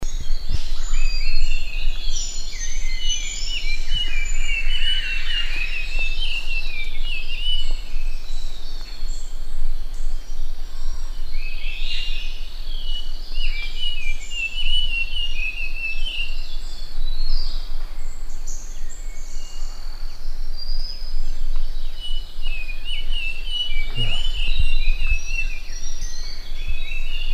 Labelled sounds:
Blue-fronted Blue Flycatcher (Cyornis hoevelli)
- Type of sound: song
- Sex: male
- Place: Sulawesi, Lore Lindu, Danau Tambing, Indonesia
- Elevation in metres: 1700
- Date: 2011-08-09 06:30